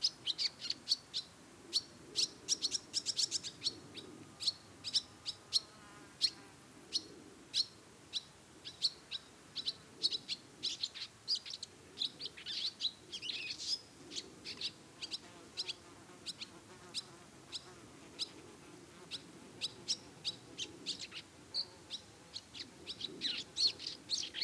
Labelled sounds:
Barn Swallow (Hirundo rustica)